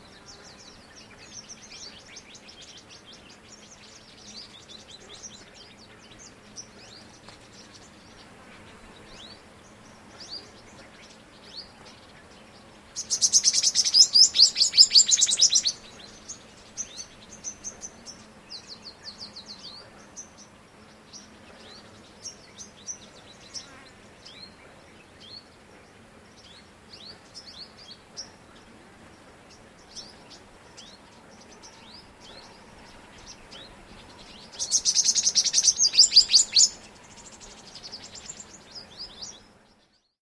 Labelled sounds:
Purple Sunbird (Cinnyris asiaticus)
- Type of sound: song